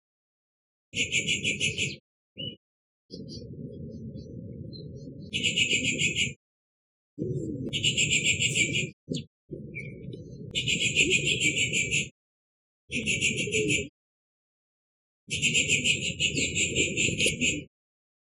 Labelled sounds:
Rufous Treepie (Dendrocitta vagabunda)
- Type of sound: call
- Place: Karnala Bird Sanctuary, Raigad, Maharashtra, India
- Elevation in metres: 260
- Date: 2022-10-30 10:07